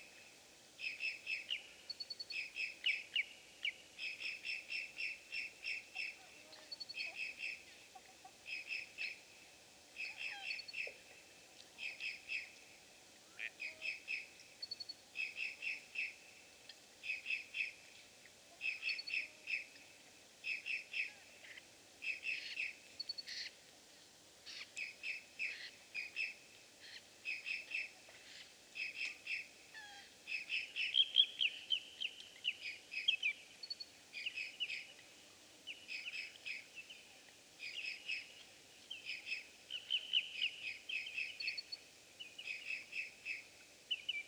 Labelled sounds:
Common Greenshank (Tringa nebularia)